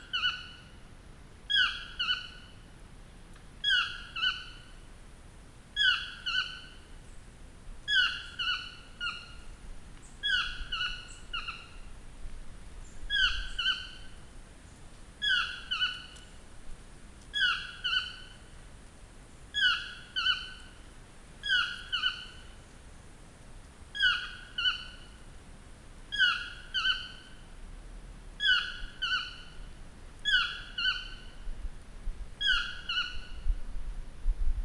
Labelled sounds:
Yellow-throated Toucan (Ramphastos ambiguus)
- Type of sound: song